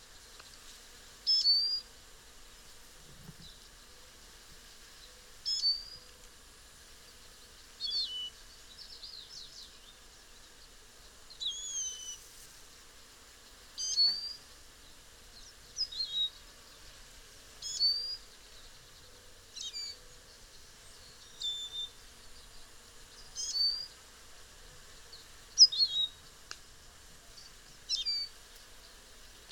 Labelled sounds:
Lesser Goldfinch (Spinus psaltria)
- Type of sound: call